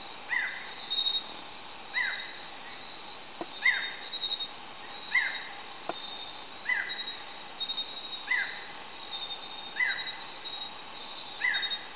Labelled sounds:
Barred Forest Falcon (Micrastur ruficollis)
- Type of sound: dawn song
- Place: Santa Cecilia, Colombia
- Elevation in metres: 1550